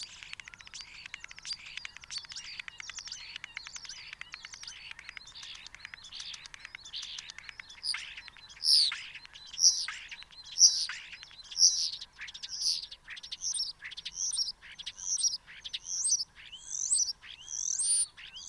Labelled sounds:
Common Starling (Sturnus vulgaris)
- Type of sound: song